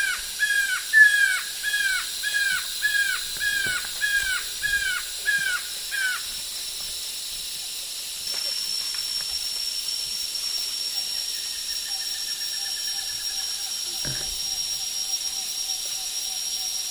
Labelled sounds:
Black-throated Wren-Babbler (Turdinus atrigularis)